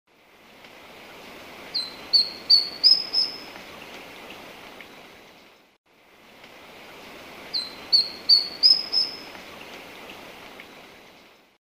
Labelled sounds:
Esmeraldas Antbird (Sipia nigricauda)
- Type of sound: song
- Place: Esmeraldas: El Cristal Alto, Río Pachamama valley, Ecuador
- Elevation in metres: 1250